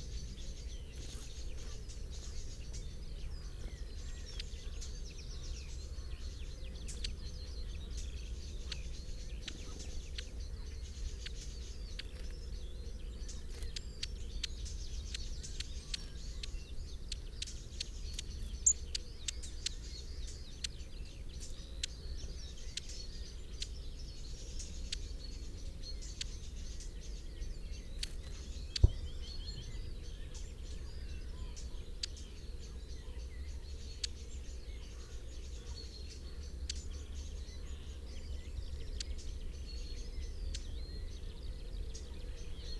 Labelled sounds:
Long-tailed Tit (Aegithalos caudatus)
- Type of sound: call